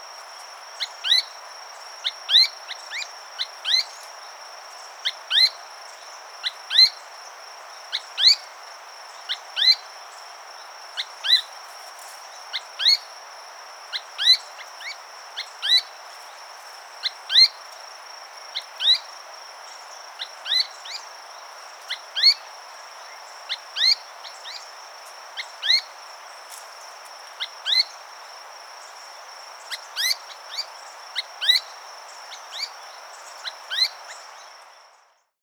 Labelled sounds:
Azara's Spinetail (Synallaxis azarae)
- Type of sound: song
- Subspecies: media
- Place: Ukuku Rural Lodge, Juntas, Ibague, Tolima, Colombia @ (4.5585, -75.3275), Colombia
- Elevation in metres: 1900
- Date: 2020-02-16 17:00
- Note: a pair singing after playback